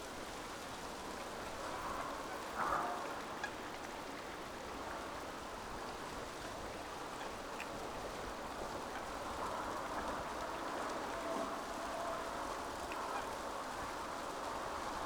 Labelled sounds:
American Coot (Fulica americana)
- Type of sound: call